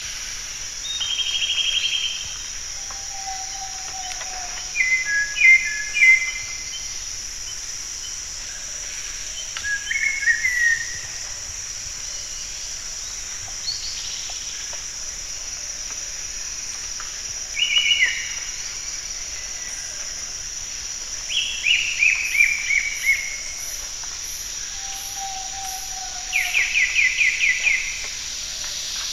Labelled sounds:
Lawrence's Thrush (Turdus lawrencii)
- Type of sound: song
- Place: Gareno Lodge, Napo, Ecuador
- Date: 2006-02-17 10:00
- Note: ID certainty 100%. (Archiv. tape 192 side B track 38 seq. A)